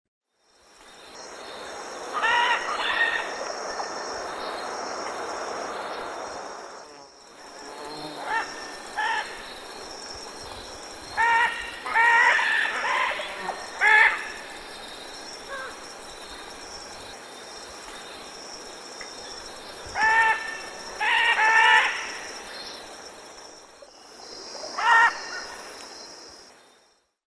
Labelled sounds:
Military Macaw (Ara militaris)
- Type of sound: call
- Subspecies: militaris
- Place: Napo: km 11.6 Narupa-Loreto road, Ecuador
- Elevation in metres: 1350
- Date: 1998-08-05
- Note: Moore et al. 2013: Bird Sounds of Ecuador DVD Group. Edited, intervals shortened